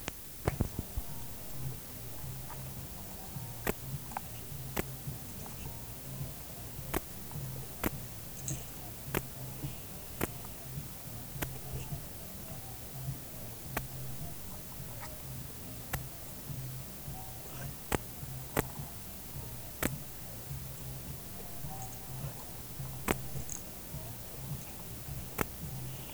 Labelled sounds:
Poecilimon inflatus
- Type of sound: calling song
- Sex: male
- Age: adult
- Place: Antalya, Xanthos (ca. 130 km sw Antalya) (29° 17' E, 36° 23' N), coll. K.-G. Heller, location: loc_HEL00012, Turkey
- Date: 2000-06-05 20:30
- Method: studio recording
- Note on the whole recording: original filename: POIN0001.wav, 1 kHz Hochpass